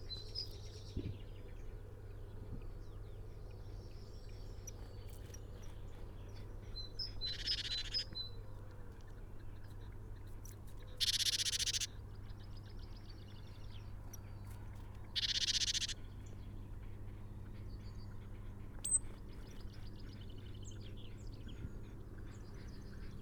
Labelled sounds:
Great Tit (Parus major)
- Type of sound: call